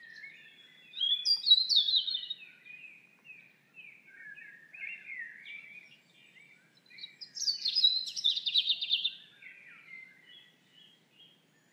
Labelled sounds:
European Robin (Erithacus rubecula)
- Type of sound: song
- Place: Oder-Spree (near Spreenhagen), Brandenburg, Germany
- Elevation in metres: 40
- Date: 2021-07-04 03:55